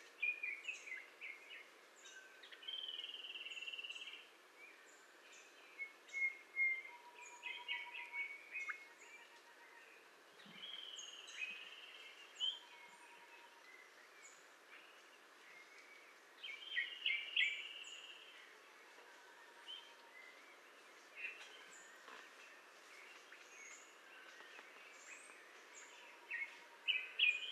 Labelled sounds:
Rufous-and-white Wren (Thryophilus rufalbus)
- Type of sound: song